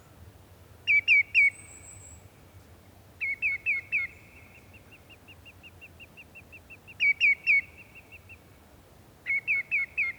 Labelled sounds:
Common Greenshank (Tringa nebularia)
- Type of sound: call